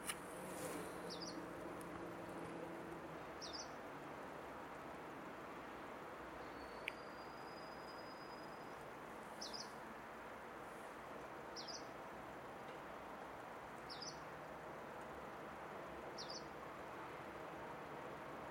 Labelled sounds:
Hume's Leaf Warbler (Phylloscopus humei)
- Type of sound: call
- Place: Czarnków, Powiat czarnkowsko-trzcianecki, Wielkopolskie, Poland
- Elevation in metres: 40
- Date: 2020-12-17 14:30